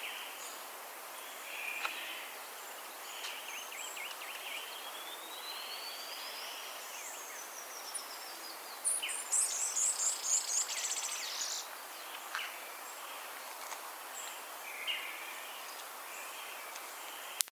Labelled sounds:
Bolivian Brushfinch (Atlapetes rufinucha)